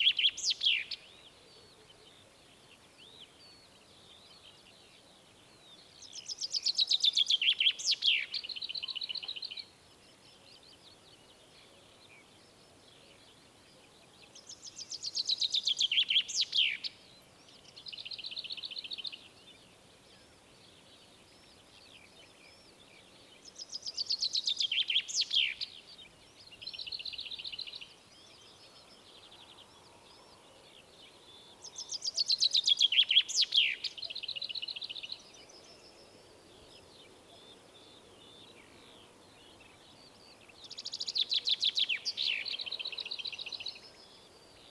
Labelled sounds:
Common Chaffinch (Fringilla coelebs)
- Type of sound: song